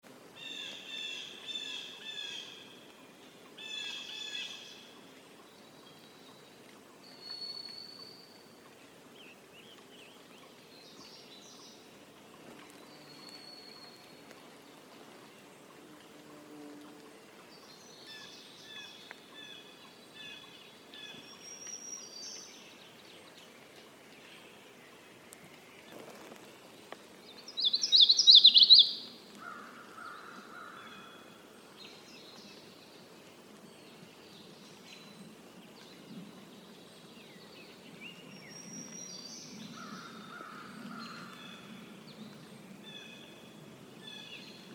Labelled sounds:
Canada Warbler (Cardellina canadensis)
- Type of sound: song
- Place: Caroline (near Brooktondale), Tompkins County, New York, United States
- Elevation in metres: 420
- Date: 2018-06-29 08:00